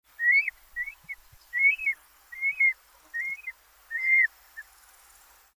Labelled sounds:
Black Stork (Ciconia nigra)
- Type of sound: flight call, song
- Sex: male
- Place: Warszawa (near Warsaw), Warszawa, Masovian Voivodeship, Poland
- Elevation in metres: 80
- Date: 2015-06-30 11:00
- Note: Sexed by behavior - display to the female